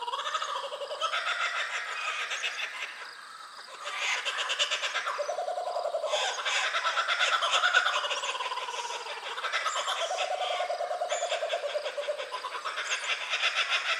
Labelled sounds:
Laughing Kookaburra (Dacelo novaeguineae)